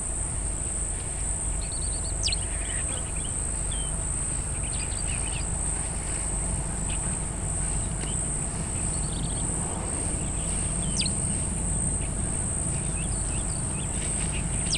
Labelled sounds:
Buff-bellied Mannikin (Lonchura melaena)